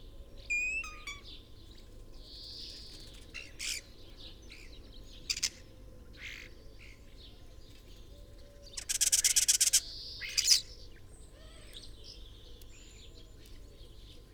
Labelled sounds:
Common Starling (Sturnus vulgaris)